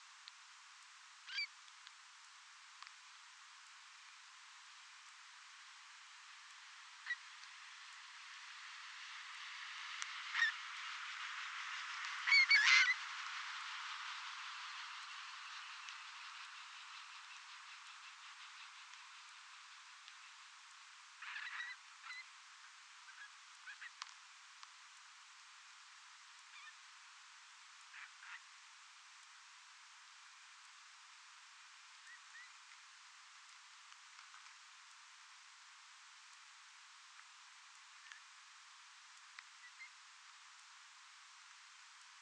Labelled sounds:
Eurasian Curlew (Numenius arquata)
- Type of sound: nocturnal flight call
- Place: Arrondissement de Tulle (near Albussac), Correze, Nouvelle-Aquitaine, France
- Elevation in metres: 500
- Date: 2023-08-02 04:12
- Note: avec battements ailes